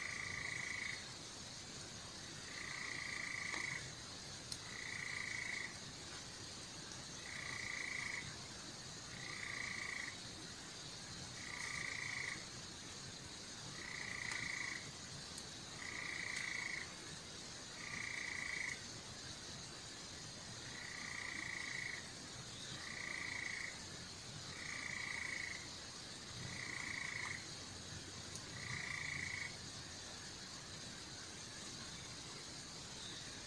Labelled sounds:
Stiles's Tapaculo (Scytalopus stilesi)
- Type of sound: song